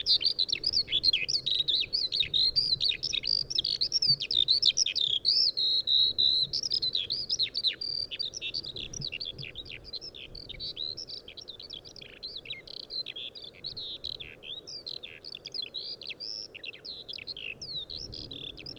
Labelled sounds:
Eurasian Skylark (Alauda arvensis)